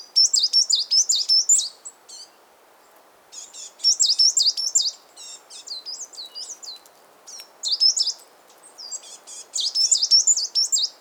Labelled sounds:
Coal Tit (Periparus ater)